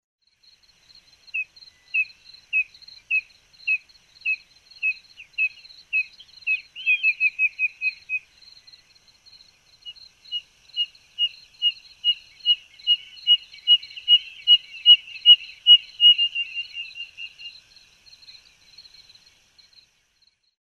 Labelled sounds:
Spotted Nothura (Nothura maculosa)
- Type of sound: song
- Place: Estancia Las Vinchucas_Altona_Tapalque_Buenos Aires, Argentina
- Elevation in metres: 50
- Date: 2004-01-02